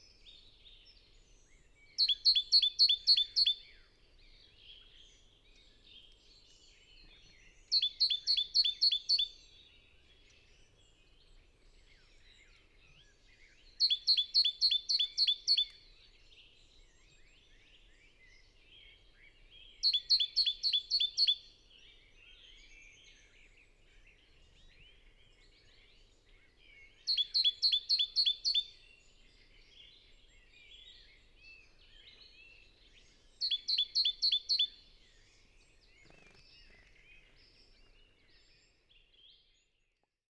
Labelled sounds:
Great Tit (Parus major)
- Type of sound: song